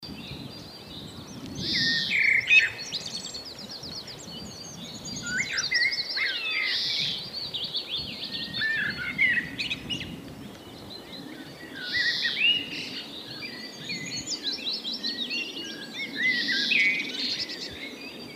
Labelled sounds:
European Greenfinch (Chloris chloris)
- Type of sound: call
- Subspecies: chloris
- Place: Meeslouwerpolder, Vlietlanden, Leidschendam, Netherlands
- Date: 2010-04-22 19:46
- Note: dzjeer call